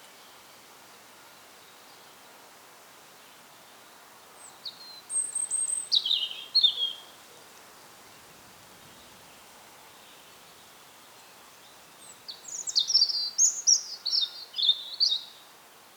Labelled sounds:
European Robin (Erithacus rubecula)
- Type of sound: song